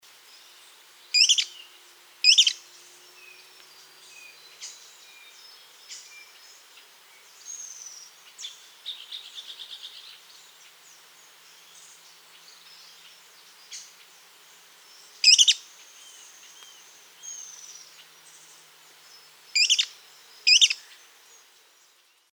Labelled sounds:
Serra do Mar Tyrannulet (Phylloscartes difficilis)
- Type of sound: song
- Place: Road to Pedra do Baú, Campos do Jordão, SP, Brazil
- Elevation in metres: 1400
- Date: 2002-04-03 06:24
- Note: Montane forest. Same bird as in XC283237 and XC325918